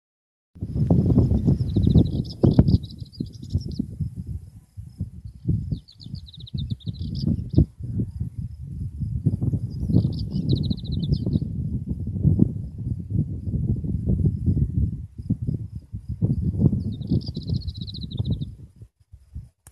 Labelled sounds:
Marmora's Warbler (Curruca sarda)
- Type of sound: song
- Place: Osona (near El Brull), Barcelona, Catalunya, Spain
- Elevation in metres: 1400
- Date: 2017-05-09 11:00